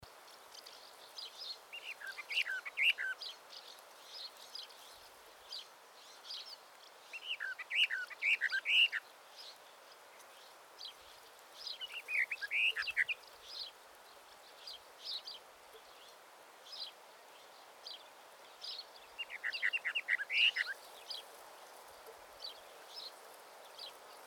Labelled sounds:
Western Orphean Warbler (Curruca hortensis)
- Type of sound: song
- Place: Tajo - Salor (near Herreruela), Cáceres, Extremadura, Spain
- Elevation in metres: 200
- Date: 2016-06-10 14:30